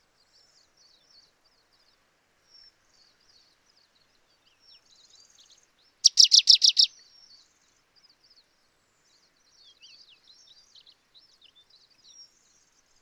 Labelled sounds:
Tickell's Leaf Warbler (Phylloscopus affinis)
- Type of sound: song